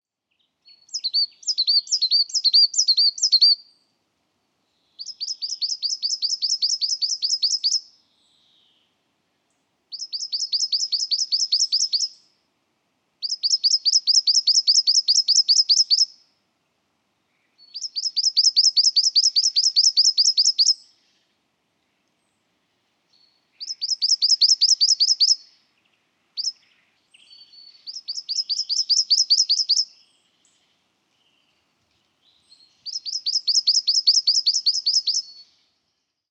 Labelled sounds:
Coal Tit (Periparus ater)
- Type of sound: song
- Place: Bådahällan, Umeå Municipality, Västerbotten County, Sweden
- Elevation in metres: 0
- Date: 2023-04-15 07:00